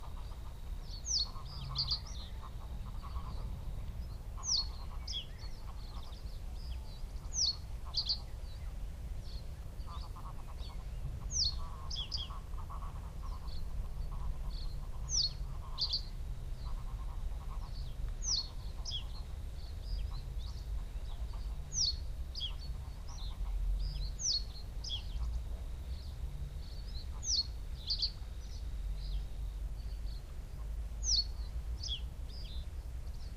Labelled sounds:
Common Reed Bunting (Emberiza schoeniclus)
- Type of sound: song
- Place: Oder-Spree (near Storkow), Brandenburg, Germany
- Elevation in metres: 40
- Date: 2022-04-21 04:53